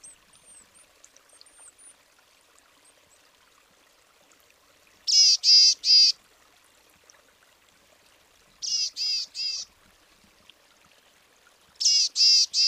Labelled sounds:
Boreal Chickadee (Poecile hudsonicus)
- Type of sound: call